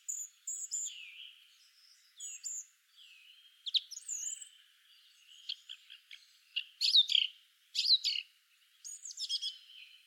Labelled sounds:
Song Thrush (Turdus philomelos)
- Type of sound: song